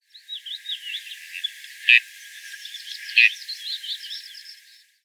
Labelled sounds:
Gadwall (Mareca strepera)
- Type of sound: call
- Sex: male
- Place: Fieler Moor, Nordhastedt, Dithmarschen, Schleswig-Holstein, Germany
- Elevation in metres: 0
- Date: 2013-04-26 07:08